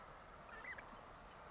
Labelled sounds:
Western Swamphen (Porphyrio porphyrio)
- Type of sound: aberrant, call
- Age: adult
- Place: Saintes-Maries-de-la-Mer, Bouches-du-Rhône, Provence-Alpes-Côte d'Azur, France
- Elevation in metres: 0
- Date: 2020-10-18 19:50
- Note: Many different individuals at this place, i heard a lot of interaction and probable social calls